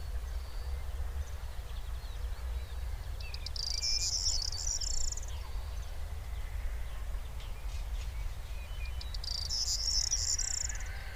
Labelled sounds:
Corn Bunting (Emberiza calandra)
- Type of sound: song